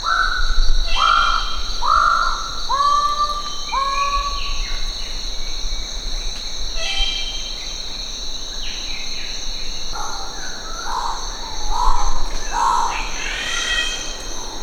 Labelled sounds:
Goldie's Bird-of-paradise (Paradisaea decora)
- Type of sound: call
- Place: On ridge behind Riverside Guest House, Lebudowa Bay, Normanby Island, Milne Bay Province, Papua New Guinea
- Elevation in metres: 250
- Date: 2009-02-26